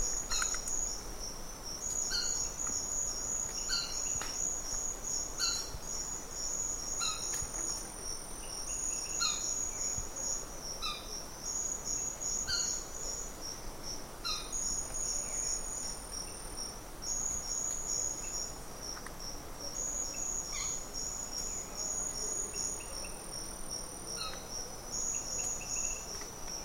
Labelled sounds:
Saffron-crested Tyrant-Manakin (Neopelma chrysocephalum)
- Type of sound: song
- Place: Presidente Figueiredo, Presidente Figueiredo, Amazonas, Brazil
- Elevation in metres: 110
- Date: 2015-07-17 07:00